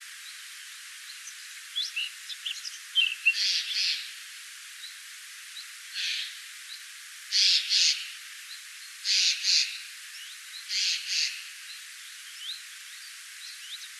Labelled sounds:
Eurasian Jay (Garrulus glandarius)
- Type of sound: call, flight call
- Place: Augsburg, Siebentischwald, east Siebenbrunner Quellflur, Germany
- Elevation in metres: 500
- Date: 2013-08-02 07:00